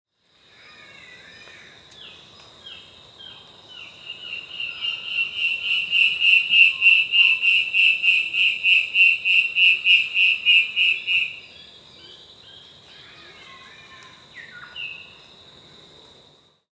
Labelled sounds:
Common Cicadabird (Edolisoma tenuirostre)
- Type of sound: song
- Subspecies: tenuirostre
- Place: Mona Mona, Mareeba Shire, Queensland, Australia
- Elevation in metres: 460
- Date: 2023-02-09 08:30